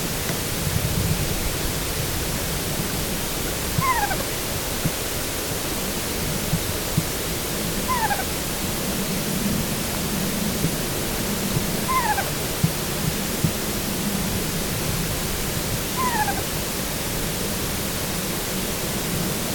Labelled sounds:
Western Screech Owl (Megascops kennicottii)
- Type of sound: call